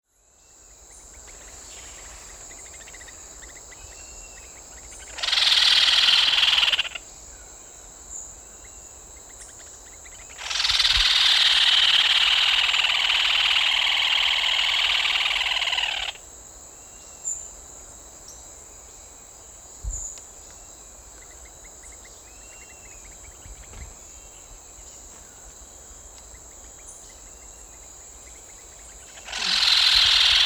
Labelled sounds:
White-throated Crake (Laterallus albigularis)
- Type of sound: song
- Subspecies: albigularis
- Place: Esmeraldas: Playa de Oro, village and vicinity, Río Santiago, Ecuador
- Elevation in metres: 60
- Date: 1996-11-13